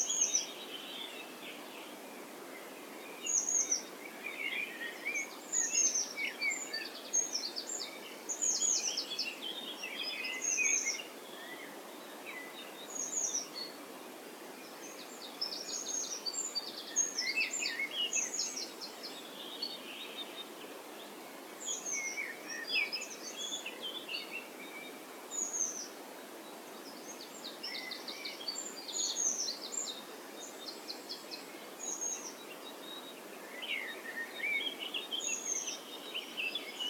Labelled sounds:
Eurasian Blue Tit (Cyanistes caeruleus)